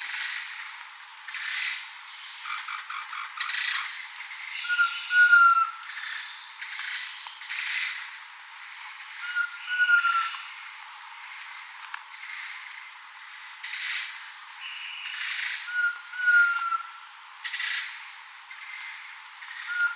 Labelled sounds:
Ochre-striped Antpitta (Grallaria dignissima)